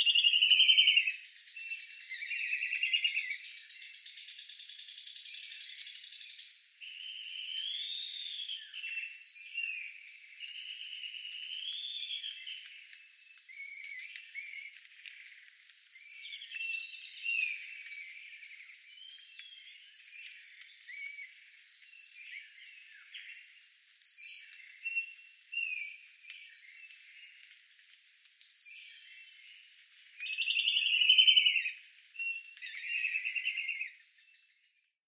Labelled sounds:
Spotted Woodcreeper (Xiphorhynchus erythropygius)
- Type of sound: song